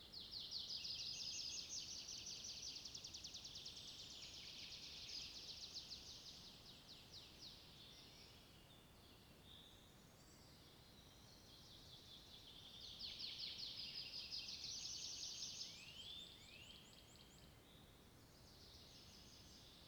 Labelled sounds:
Tree Pipit (Anthus trivialis)
- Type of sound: song